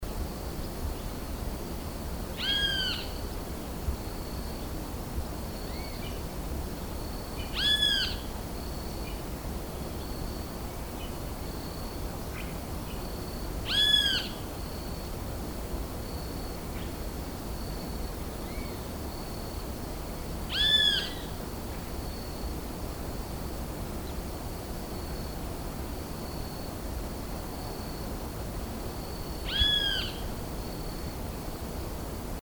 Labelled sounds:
Great Kiskadee (Pitangus sulphuratus)
- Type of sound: call
- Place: Parque Nacional Itatiaia (Hotel Simon), Rio de Janeiro, Brazil
- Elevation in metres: 1080
- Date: 2004-02-22